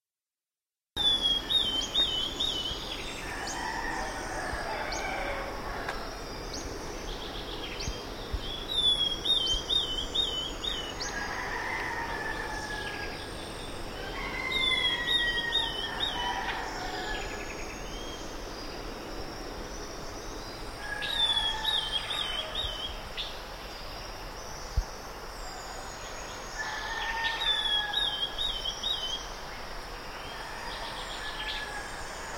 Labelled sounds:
Chestnut-crowned Becard (Pachyramphus castaneus)
- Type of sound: song
- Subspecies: saturatus
- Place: El Padmi / Zamora Chinchipe, Ecuador
- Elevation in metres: 800
- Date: 2011-06-08